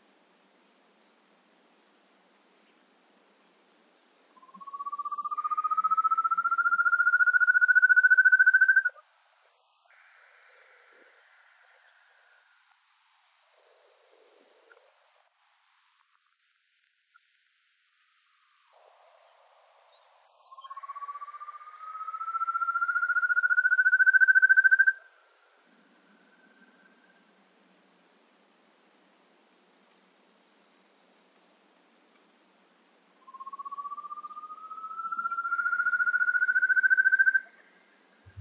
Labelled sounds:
Rufous-tailed Antthrush (Chamaeza ruficauda)
- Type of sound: song